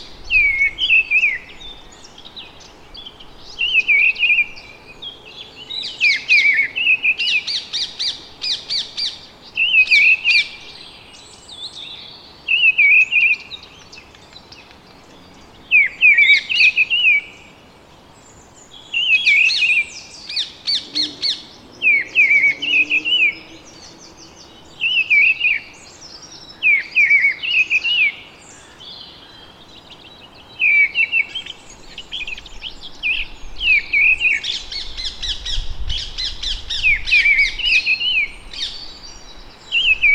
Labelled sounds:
Mistle Thrush (Turdus viscivorus)
- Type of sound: song